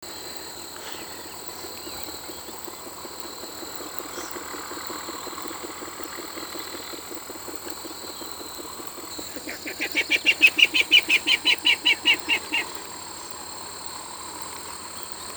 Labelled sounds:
Spotted Rail (Pardirallus maculatus)
- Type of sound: call, song
- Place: Tanquã, Rio Piracicaba, Piracicaba, São Paulo, Brazil
- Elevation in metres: 460
- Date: 2022-08-02 09:00